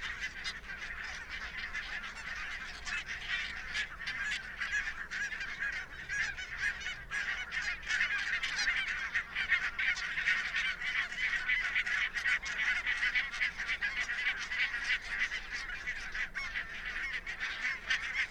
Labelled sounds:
Barnacle Goose (Branta leucopsis)